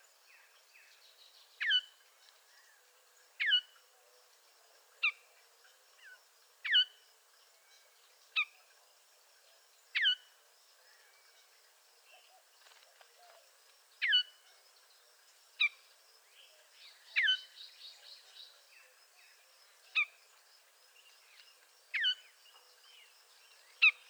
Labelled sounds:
Bullock's Oriole (Icterus bullockii)
- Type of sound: call